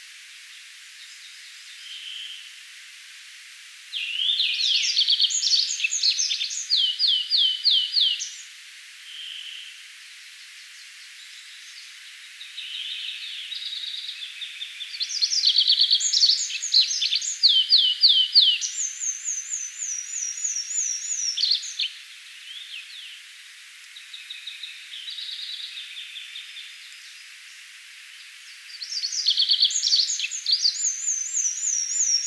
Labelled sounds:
Olive-backed Pipit (Anthus hodgsoni)
- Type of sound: song